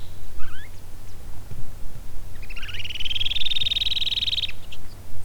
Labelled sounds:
Cordilleran Canastero (Asthenes modesta)
- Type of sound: song
- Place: Caracollo, La Paz, BO, Bolivia
- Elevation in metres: 3900
- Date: 2005-12-11 08:31
- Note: track T668. Habitat: Xerophytic puna gully. Weather: Clear, sunny. Distance to observer: 12m. Id-ed by: Sight. Sex of main vocalizer: M?. Number vocalizing: 1